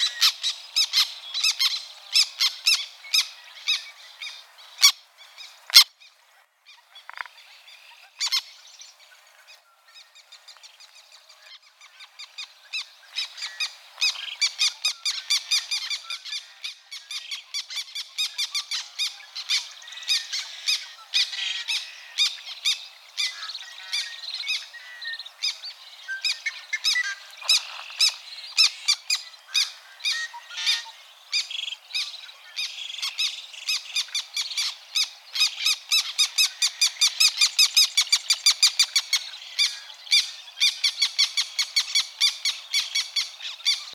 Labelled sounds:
Black Tern (Chlidonias niger)
- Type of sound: call